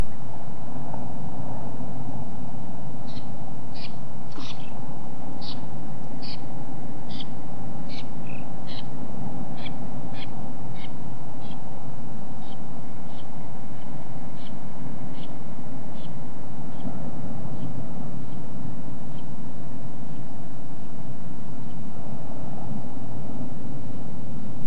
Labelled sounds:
Common Snipe (Gallinago gallinago)
- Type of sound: flight call
- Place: Ballyvoge, Cork, County Cork, Ireland
- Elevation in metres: 50
- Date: 2021-10-10 07:30